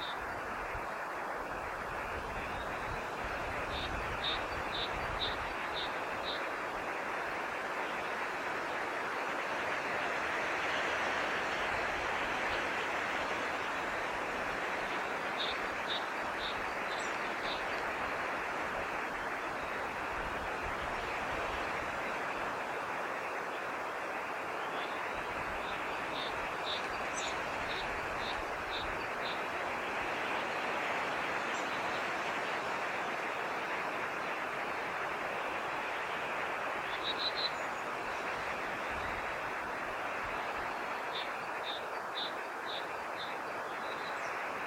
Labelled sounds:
Semicollared Flycatcher (Ficedula semitorquata)
- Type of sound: song